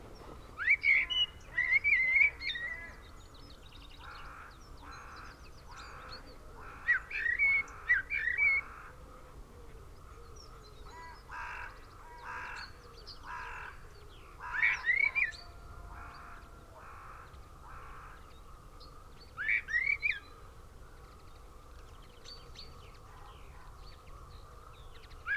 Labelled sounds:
Common Blackbird (Turdus merula)
- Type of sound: song
- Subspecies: merula
- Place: Great Britain (near Helperthorpe), North Yorkshire, England, United Kingdom
- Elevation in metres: 80
- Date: 2019-03-22 05:58
- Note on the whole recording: Blackbird song ... not filtered ... SASS used as front line mic ... background noise ... taken from extended recording